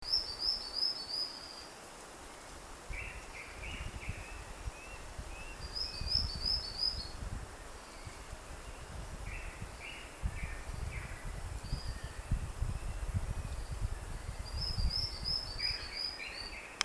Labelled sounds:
White-bibbed Antbird (Myrmoderus loricatus)
- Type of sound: song
- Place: Araponga, Minas Gerais, Brazil
- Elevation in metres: 950
- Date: 2013-12-01 15:00